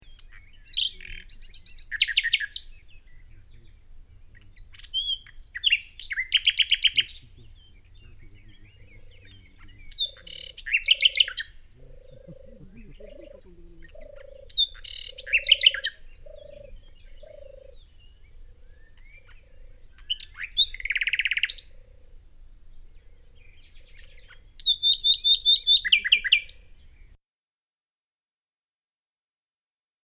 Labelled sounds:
Common Nightingale (Luscinia megarhynchos)
- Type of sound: song
- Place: rouet, face au pic saint loup, face nord, France
- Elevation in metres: 250
- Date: 2010-06-05